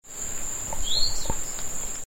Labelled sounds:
Micronesian Myzomela (Myzomela rubratra)
- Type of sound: call
- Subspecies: asuncionis
- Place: Saipan, Northern Mariana Islands, Micronesia
- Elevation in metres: 220